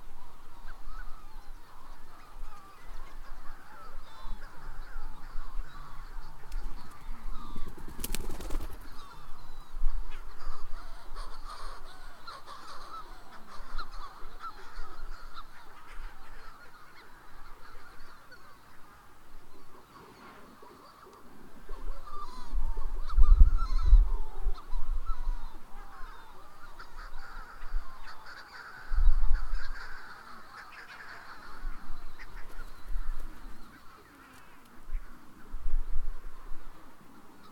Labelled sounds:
Manx Shearwater (Puffinus puffinus)